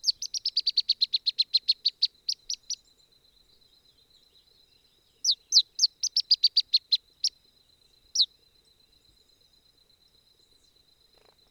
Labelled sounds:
Southern Yellowthroat (Geothlypis velata)
- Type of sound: subsong